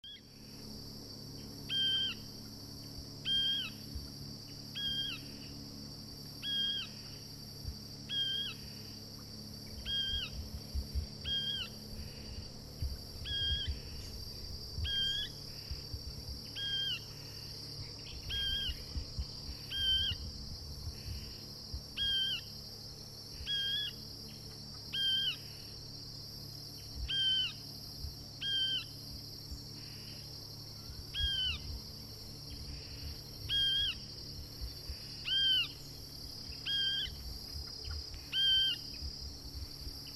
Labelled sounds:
Rufous-capped Antshrike (Thamnophilus ruficapillus)
- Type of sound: call
- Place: Camping el Cielo, San Fernando, Buenos Aires, Argentina
- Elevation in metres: 0
- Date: 2018-02-25 18:30